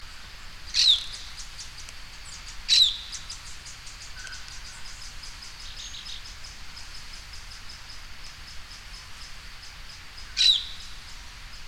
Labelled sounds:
Plain Parakeet (Brotogeris tirica)
- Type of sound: call
- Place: Ubatuba - Pica Pau area, Sao Paulo, Brazil
- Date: 2004-07-23 16:00
- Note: ID certainty 100%. (Archiv. tape 323 side B track 8 seq. A)